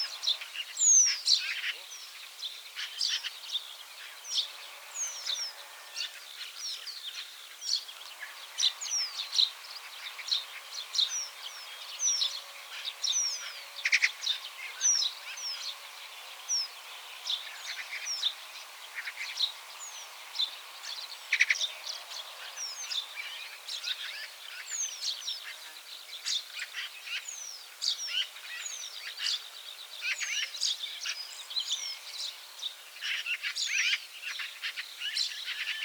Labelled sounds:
White-crowned Penduline Tit (Remiz coronatus)
- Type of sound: call
- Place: Ivolginsky District, Buryatiya Republits, Russian Federation
- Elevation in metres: 500
- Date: 2019-06-24 06:00